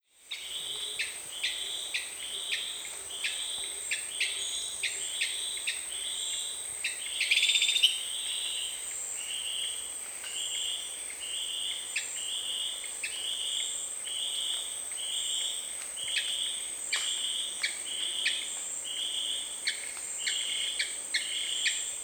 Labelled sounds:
White-eyed Tody-Tyrant (Hemitriccus zosterops)
- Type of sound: call, song
- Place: Manacapuru, Amazonas, Brazil
- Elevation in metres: 40
- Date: 2019-03-31 09:20